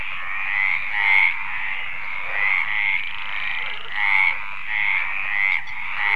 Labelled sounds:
Baillon's Crake (Zapornia pusilla)
- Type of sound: song
- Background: Stripeless Tree Frog (Hyla meridionalis)
- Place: Arles, Bouches-du-Rhône, Provence-Alpes-Côte d'Azur, France
- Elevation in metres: 0
- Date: 2020-04-22 01:30